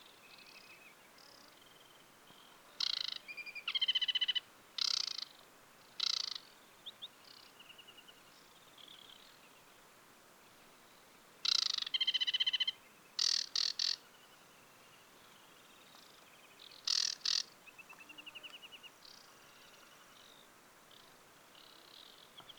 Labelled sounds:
Aquatic Warbler (Acrocephalus paludicola)
- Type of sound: song